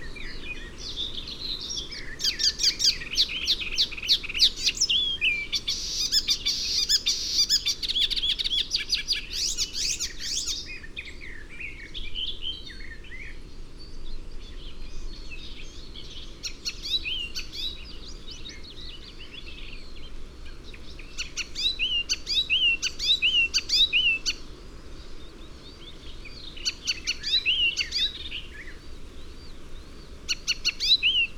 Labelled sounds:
Icterine Warbler (Hippolais icterina)
- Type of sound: song